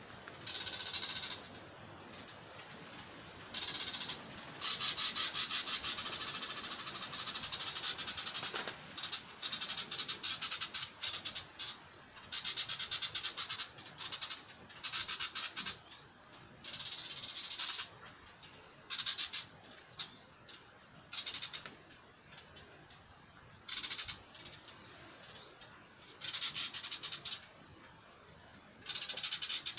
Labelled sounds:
Bay Wren (Cantorchilus nigricapillus)
- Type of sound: call, song
- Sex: female, male
- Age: juvenile
- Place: El Valle de Antón, Coclé Province, Panama
- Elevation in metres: 600
- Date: 2021-11-23 09:08
- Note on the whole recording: A foraging pair of Bay Wrens churring loudly and a foraging juvenile churring much more quietly. Same birds as in XC688306 and XC688310. Lots of churrs and a song at 2:18. Background noise in this unedited recording from wind and a creek after a night of rain